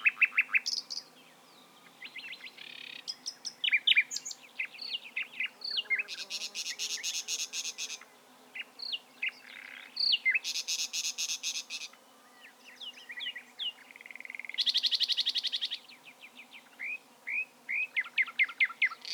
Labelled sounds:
Common Nightingale (Luscinia megarhynchos)
- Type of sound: song